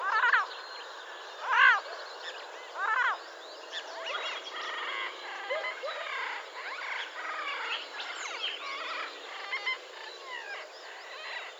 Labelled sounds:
Yellow-headed Amazon (Amazona oratrix)
- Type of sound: flight call
- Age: adult
- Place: Oaxaca, San Augustin Etla, terreno de Golf, Mexico
- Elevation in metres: 1700
- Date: 2020-06-13 09:00